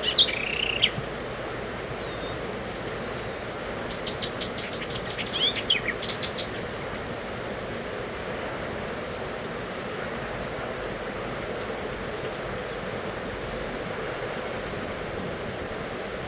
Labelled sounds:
House Wren (Troglodytes aedon)
- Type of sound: song